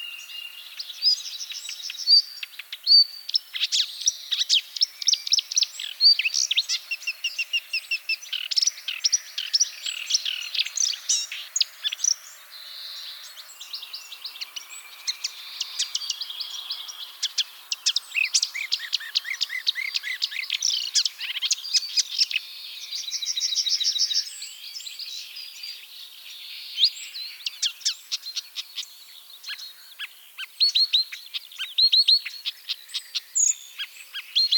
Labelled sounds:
Marsh Warbler (Acrocephalus palustris)
- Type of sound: song